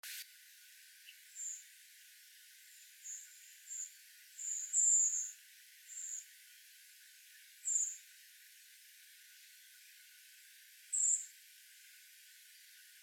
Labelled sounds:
Short-toed Treecreeper (Certhia brachydactyla)
- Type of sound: call
- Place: Siebentischwald, Augsburg, Bavarian Swabia, Bavaria, Germany
- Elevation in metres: 500
- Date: 2017-11-08 13:00